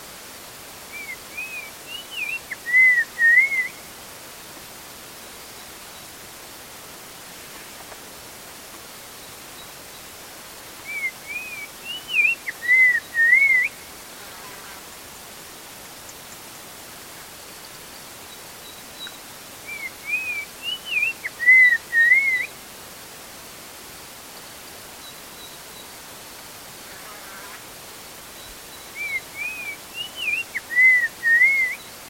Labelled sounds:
Black-crowned Tchagra (Tchagra senegalus)
- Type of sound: song
- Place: Port Alfred, Western District, Eastern Cape, South Africa
- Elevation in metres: 280
- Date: 2018-02-24 08:00